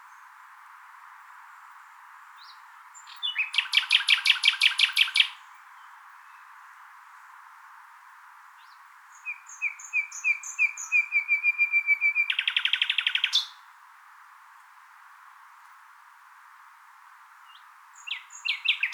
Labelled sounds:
Common Nightingale (Luscinia megarhynchos)
- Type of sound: song